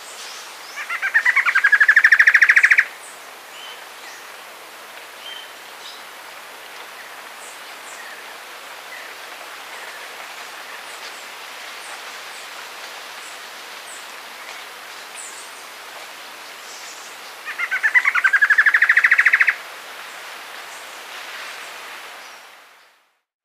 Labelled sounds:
Pectoral Antwren (Herpsilochmus pectoralis)
- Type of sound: song